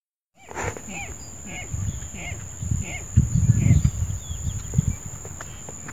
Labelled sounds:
Spotted Rail (Pardirallus maculatus)
- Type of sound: alarm call, call, song
- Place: Provincia de Guanacaste, Costa Rica
- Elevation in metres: 30
- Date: 2017-07-04 08:00